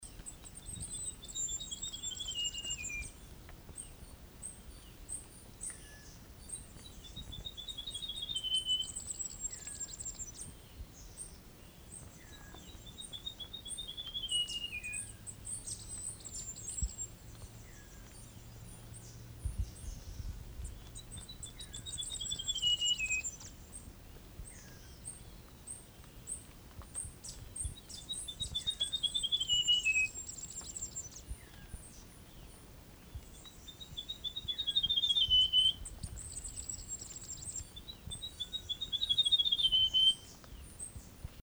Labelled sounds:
Russet-crowned Warbler (Myiothlypis coronata)
- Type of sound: dawn song
- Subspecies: elata
- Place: 9km ENE Mindo, Pichincha, Ecuador
- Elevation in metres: 2200
- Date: 1997-07-19 06:00
- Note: Response to playback. Seen well